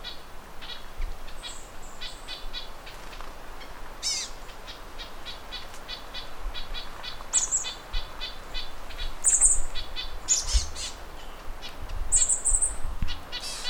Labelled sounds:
Red-breasted Nuthatch (Sitta canadensis)